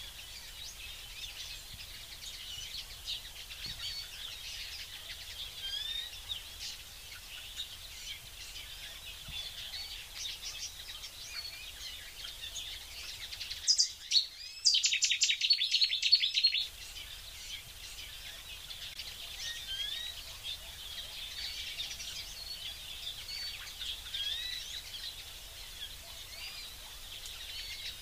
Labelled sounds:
Common Linnet (Linaria cannabina)